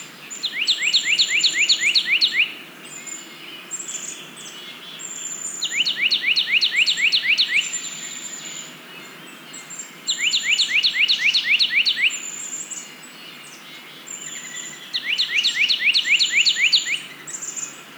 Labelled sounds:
Carolina Wren (Thryothorus ludovicianus)
- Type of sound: song